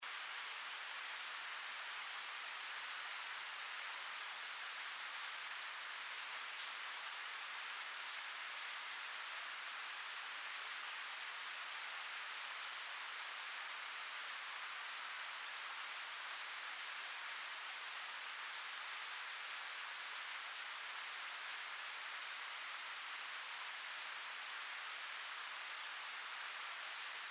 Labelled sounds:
Green-and-black Fruiteater (Pipreola riefferii)
- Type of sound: song
- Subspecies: riefferii
- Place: Finca La Selva (Quebrada San Jose), sobre Toche, Cajamarca, Tolima, Colombia
- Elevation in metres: 2600
- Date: 1998-07-13 13:40
- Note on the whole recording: Cut 3 of 3 from one recording